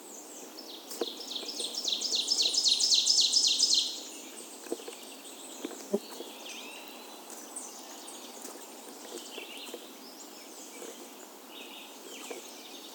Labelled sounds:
Ovenbird (Seiurus aurocapilla)
- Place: Savage, Scott County, Minnesota, United States
- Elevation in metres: 280
- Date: 2023-05-21 07:00